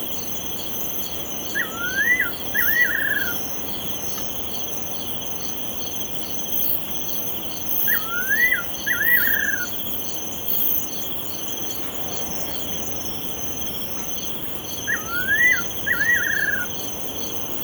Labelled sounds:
Fiery-necked Nightjar (Caprimulgus pectoralis)
- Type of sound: call, song
- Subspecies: crepusculans
- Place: St Lucia, KwaZulu-Natal, South Africa
- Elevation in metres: 20
- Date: 2023-01-28 20:21